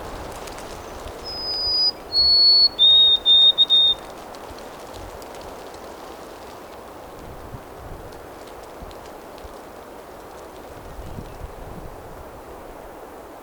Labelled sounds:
White-throated Sparrow (Zonotrichia albicollis)
- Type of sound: song